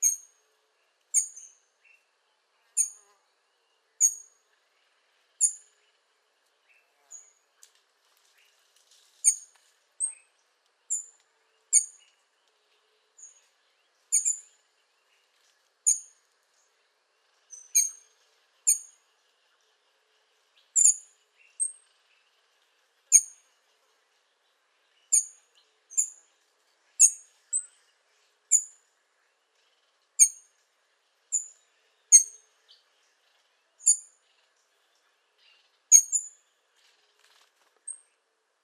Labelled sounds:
Cinnamon-bellied Saltator (Saltator grandis)
- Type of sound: call